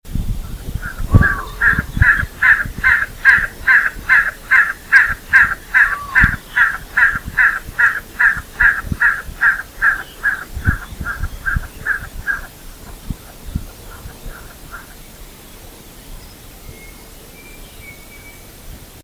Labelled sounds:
Giant Snipe (Gallinago undulata)
- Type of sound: song
- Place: Pirajuí, Pirajuí, São Paulo, Brazil
- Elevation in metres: 460
- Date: 2015-07-19 06:34